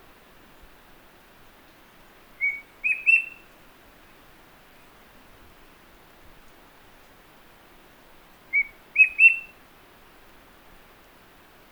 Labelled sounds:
Urrao Antpitta (Grallaria urraoensis)
- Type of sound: song